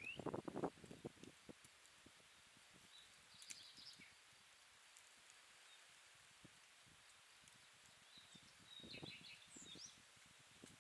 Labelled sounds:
Common Redstart (Phoenicurus phoenicurus)